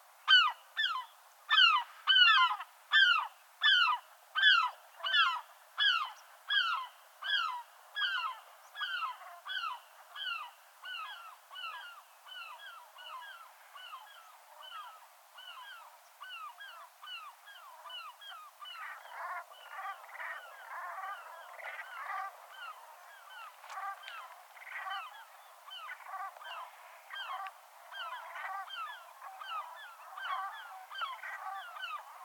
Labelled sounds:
European Herring Gull (Larus argentatus)
- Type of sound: call, flight call
- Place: Dolus-d'Oléron, Charente-Maritime, Nouvelle-Aquitaine, France
- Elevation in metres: 0
- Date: 2021-03-04 10:00